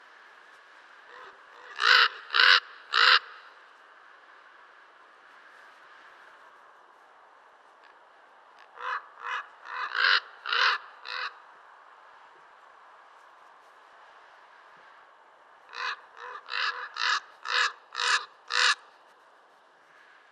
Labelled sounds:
Northern Raven (Corvus corax)